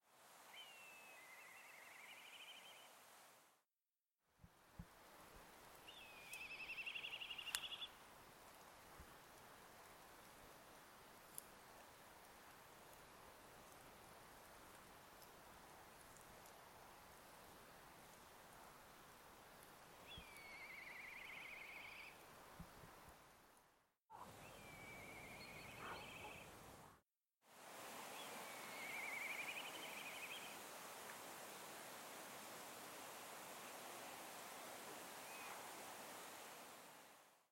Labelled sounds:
Black Kite (Milvus migrans)
- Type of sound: call
- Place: Mündi, Paide City, Järva maakond, Estonia
- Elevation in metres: 70
- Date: 2019-04-06 13:30